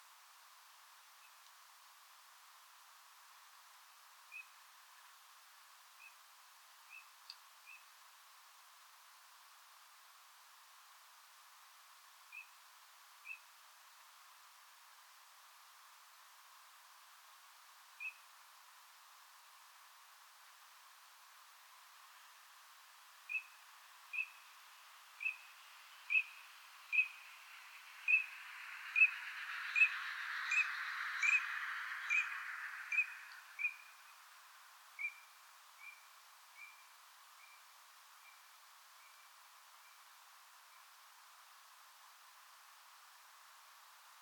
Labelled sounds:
Eurasian Teal (Anas crecca)
- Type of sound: flight call, nocturnal flight call
- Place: Arrondissement de Caen (near Feuguerolles-Bully), Calvados, Normandie, France
- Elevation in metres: 60
- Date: 2022-03-28 2:28